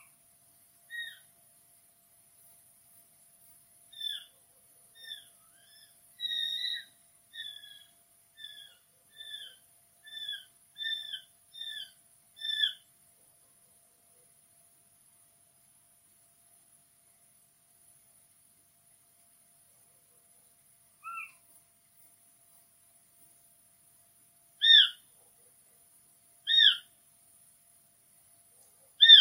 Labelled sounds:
Eurasian Scops Owl (Otus scops)